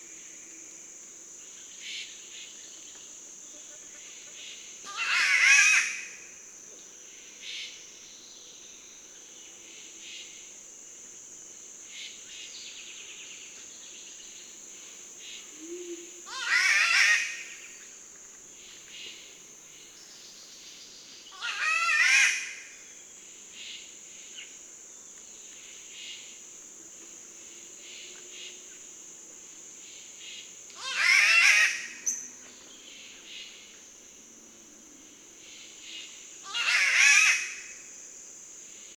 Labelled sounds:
Spotted Catbird (Ailuroedus maculosus)
- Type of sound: call